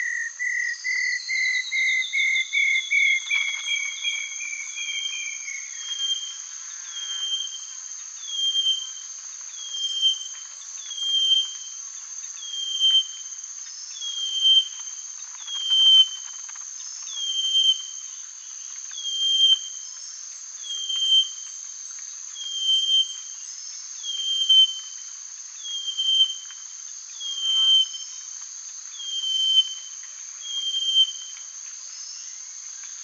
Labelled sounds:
Black-headed Tailorbird (Orthotomus nigriceps)
- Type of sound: song
- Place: PICOP, Bislig, Mindanao, Philippines
- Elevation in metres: 160
- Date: 2016-05-30 09:30
- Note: Full song, at beginning there's a Philippine Drongo Cuckoo calling over the introductory part of the tailorbird's song